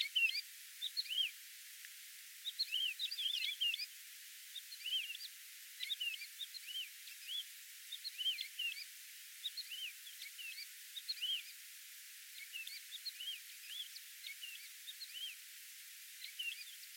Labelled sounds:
Woodlark (Lullula arborea)